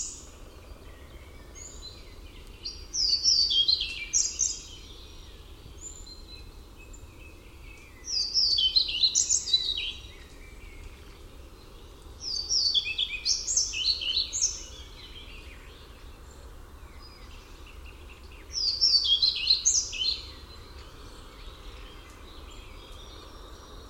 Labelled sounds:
European Pied Flycatcher (Ficedula hypoleuca)
- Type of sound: song